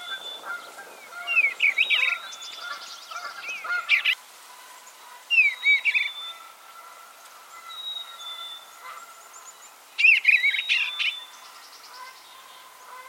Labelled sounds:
Eastern Bluebird (Sialia sialis)
- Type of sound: song